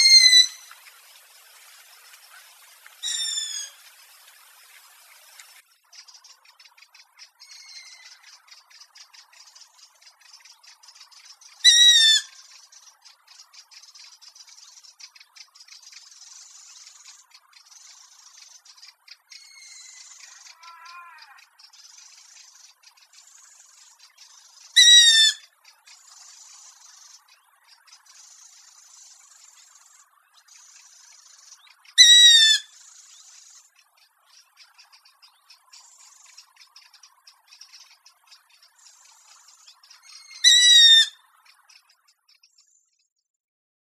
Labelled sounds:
Long-eared Owl (Asio otus)
- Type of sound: begging call